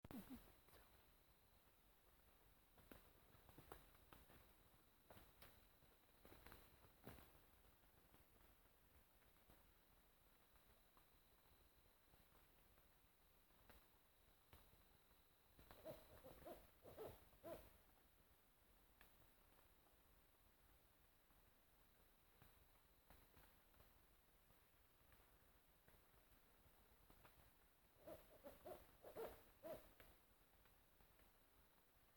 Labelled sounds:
Fulvous Owl (Strix fulvescens)
- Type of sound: song
- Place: Los Tarrales Patulul, Suchitepequez, Guatemala
- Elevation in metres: 1800
- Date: 2016-09-17 5:30